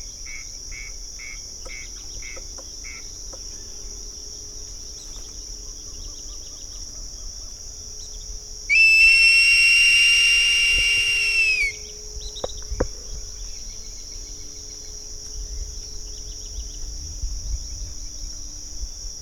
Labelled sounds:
Great Black Hawk (Buteogallus urubitinga)
- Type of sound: song